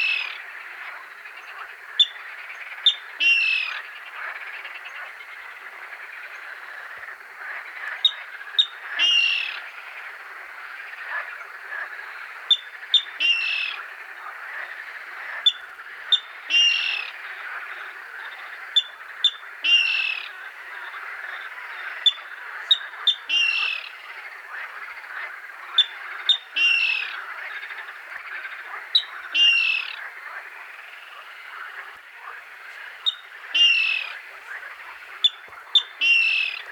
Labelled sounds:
Water Rail (Rallus aquaticus)
- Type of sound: call